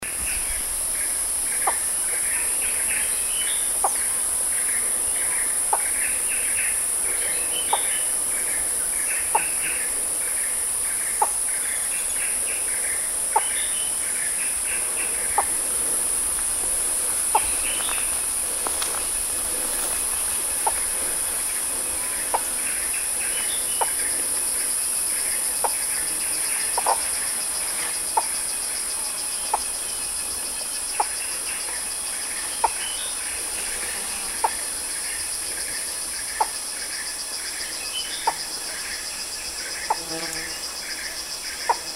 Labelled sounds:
Green-billed Malkoha (Phaenicophaeus tristis)
- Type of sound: call
- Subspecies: tristis
- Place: Kaeng Krachan National Park, Panoenthung Campsite, Km 30-32, Phetchaburi, Thailand
- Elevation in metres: 970
- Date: 2012-01-25
- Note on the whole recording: moving through thick foliage next to the clearing/overlook